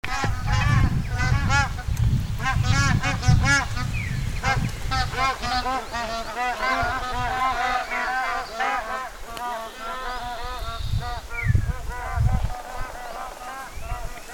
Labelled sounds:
Bar-headed Goose (Anser indicus)
- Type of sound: flight call
- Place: Kaziranga National Park, Assam, India
- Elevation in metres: 90
- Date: 2017-03-09 10:00